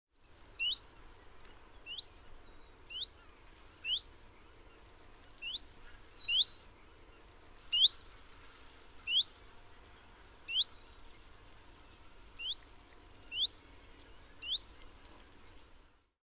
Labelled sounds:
Common Chiffchaff (Phylloscopus collybita)
- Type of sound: call
- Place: Woumen, West-Vlaanderen, Belgium
- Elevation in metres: 0
- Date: 2021-04-17 09:00